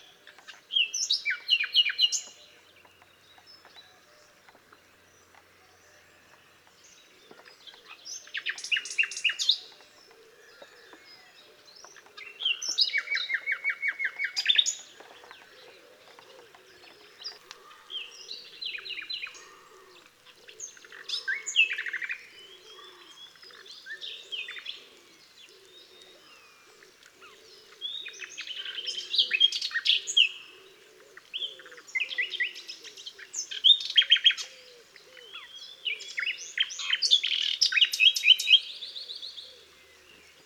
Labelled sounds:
Common Nightingale (Luscinia megarhynchos)
- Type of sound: song